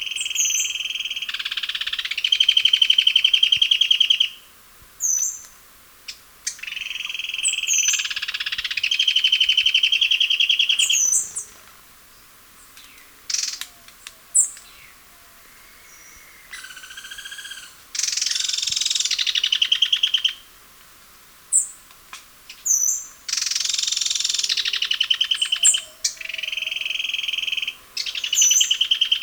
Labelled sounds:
Trilling Gnatwren (Ramphocaenus melanurus)
- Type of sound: song